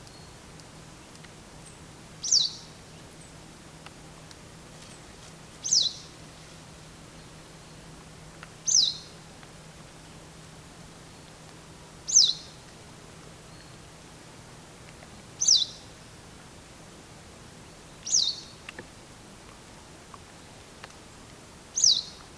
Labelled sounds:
White Wagtail (Motacilla alba)
- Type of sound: call